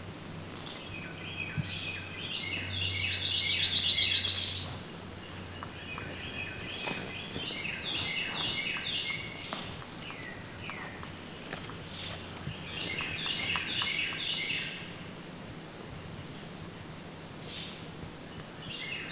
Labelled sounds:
Pine Warbler (Setophaga pinus)
- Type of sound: song